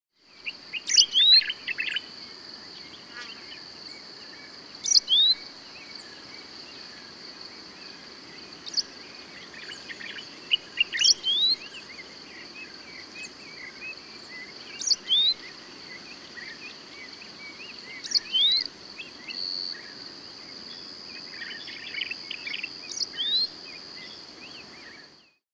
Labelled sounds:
Yellow-fronted Canary (Crithagra mozambica)
- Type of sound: call
- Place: Tujering, Gambia
- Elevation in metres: 20
- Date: 2018-06-28 17:00